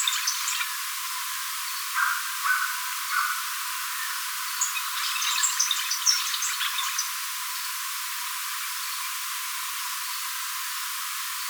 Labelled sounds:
Golden-rumped Euphonia (Chlorophonia cyanocephala)